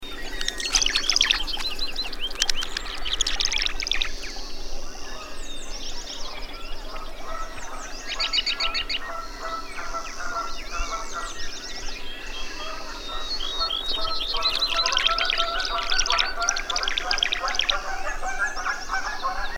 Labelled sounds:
Tree Swallow (Tachycineta bicolor)
- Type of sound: call, song
- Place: 3 km south of Fishing Lake, SK, Canada
- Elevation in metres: 3
- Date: 2013-05-21 06:42
- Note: perched on box Recorded on a Marantz PMD661 recorder using a Sennheiser ME66 microphone